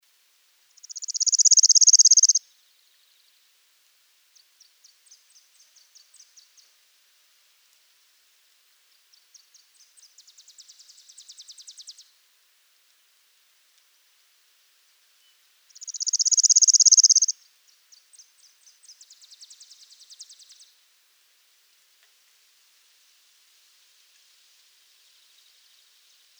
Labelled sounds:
Palm Warbler (Setophaga palmarum)
- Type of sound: song
- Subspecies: palmarum
- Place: Luyben Mainline Access Road, Liard Highway, British Columbia, Canada
- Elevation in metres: 500
- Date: 2014-06-15 13:11
- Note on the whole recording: delayed response to playback; singing from the top of a spruce in a Black Spruce bog; 2nd recording of this individual